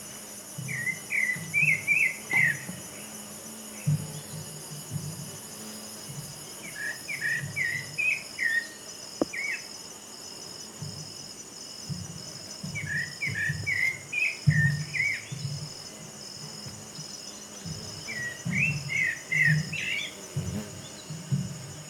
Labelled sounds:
Pale-breasted Thrush (Turdus leucomelas)
- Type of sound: song
- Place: Parque Nacional Iguazú: Ruta 101, Argentina
- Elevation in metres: 220
- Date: 2022-12-09 09:37
- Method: in the hand
- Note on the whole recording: Ave cantando a 2 metros de altura en un árbol cerca del Observatorio Pupy Somay. Bird singing 2 meters high in a tree near the Pupy Somay Observatory